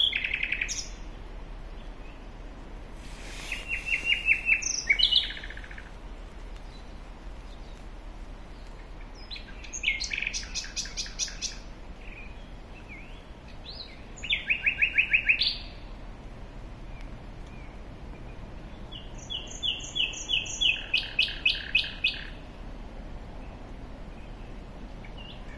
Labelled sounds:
Common Nightingale (Luscinia megarhynchos)